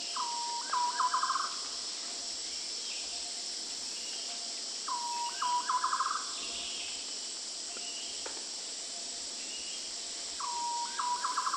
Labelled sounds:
Green Broadbill (Calyptomena viridis)
- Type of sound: song
- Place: Sungai Relau, Pahang, Malaysia
- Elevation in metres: 168
- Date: 2010-09-17 17:29